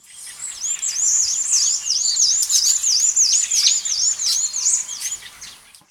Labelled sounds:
Indochinese Bush Lark (Mirafra erythrocephala)
- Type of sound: song
- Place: Tambon Huai Mae Priang, Amphoe Kaeng Krachan, Chang Wat Phetchaburi, Thailand
- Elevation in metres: 220
- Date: 2016-04-13 09:00